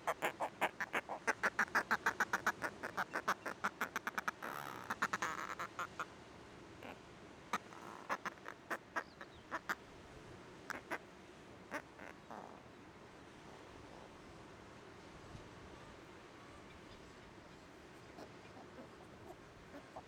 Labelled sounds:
Northern Fulmar (Fulmarus glacialis)
- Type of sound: call